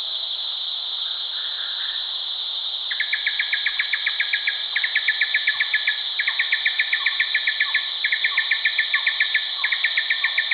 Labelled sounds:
Moustached Tinkerbird (Pogoniulus leucomystax)
- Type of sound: song